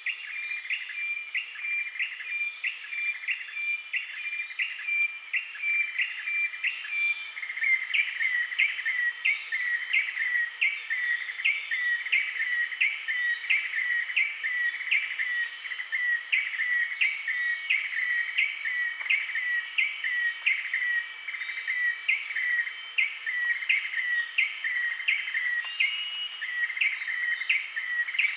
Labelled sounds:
Rufous-tailed Tailorbird (Orthotomus sericeus)
- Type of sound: song